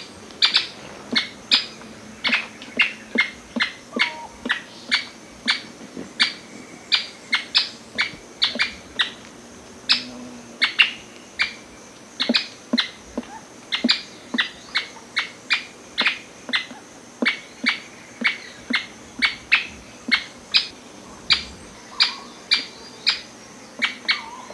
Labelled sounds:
Straight-billed Woodcreeper (Dendroplex picus)
- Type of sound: call